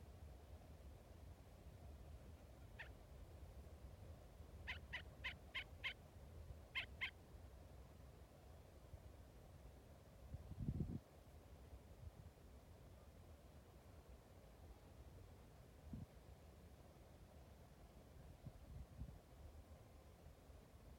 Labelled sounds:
Black Rail (Laterallus jamaicensis)
- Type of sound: song
- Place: La Serena, Elqui, Coquimbo, Chile
- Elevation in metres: 2
- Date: 2020-02-09 13:00